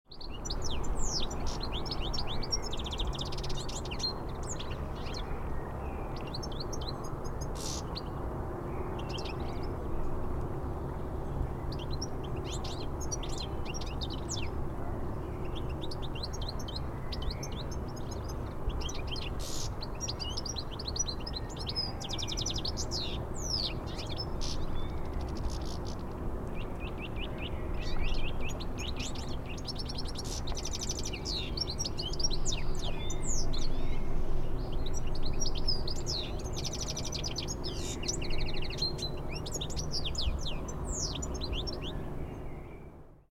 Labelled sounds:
European Goldfinch (Carduelis carduelis)
- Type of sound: song
- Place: Margencel-Anthy-Séchex (near Anthy-sur-Léman), Haute-Savoie, Rhone-Alpes, France
- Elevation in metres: 380
- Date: 2013-04-15